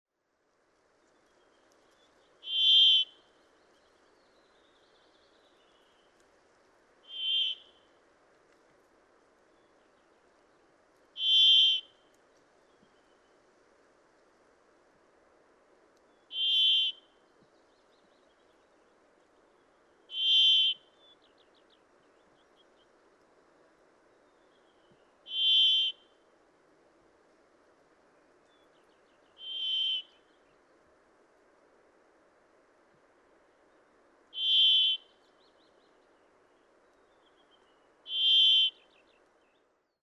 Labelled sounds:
Brambling (Fringilla montifringilla)
- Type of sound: song
- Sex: male
- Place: Kiruna Municipality, Norrbottens län, Sweden
- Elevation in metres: 600
- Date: 2014-06-26 13:30